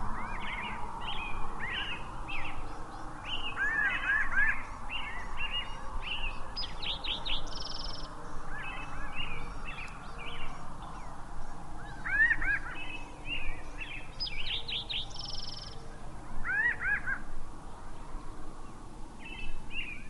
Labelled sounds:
Pinyon Jay (Gymnorhinus cyanocephalus)
- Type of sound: song